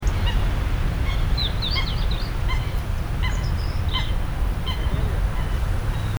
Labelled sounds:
Eurasian Coot (Fulica atra)
- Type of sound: call
- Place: Nago-torbole, Provincia di Trento, Trentino-Alto Adige, Italy
- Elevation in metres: 60
- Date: 2019-10-26 11:15